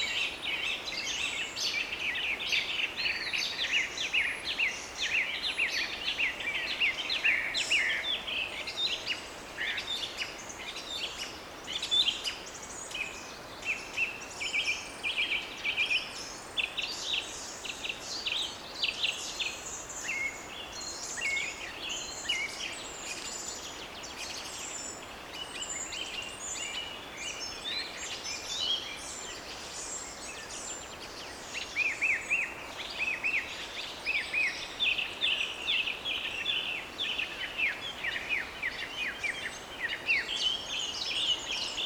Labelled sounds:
Song Thrush (Turdus philomelos)
- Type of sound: song